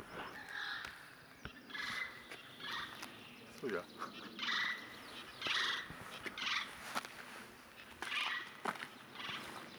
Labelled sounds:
Eurasian Jay (Garrulus glandarius)
- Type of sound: call
- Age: adult
- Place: Gmina Węgliniec (near Kuźnica), Zgorzelec County, Lower Silesian Voivodeship, Poland
- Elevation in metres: 190
- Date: 2023-04-22 07:00